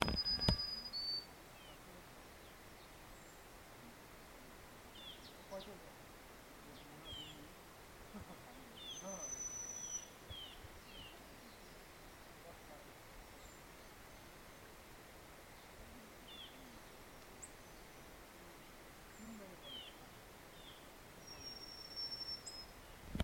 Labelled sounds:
Broad-billed Warbler (Tickellia hodgsoni)
- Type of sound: call
- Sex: male
- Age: adult
- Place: Chatakpur, Darjeeling, West Bengal, India
- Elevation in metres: 2300
- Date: 2020-10-12 11:00